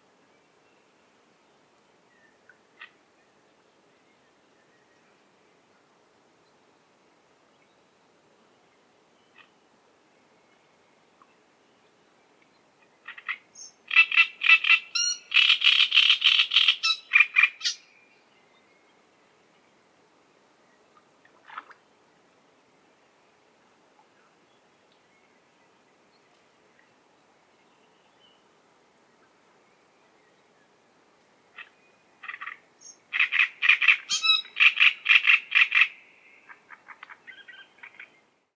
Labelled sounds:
Great Reed Warbler (Acrocephalus arundinaceus)
- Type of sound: song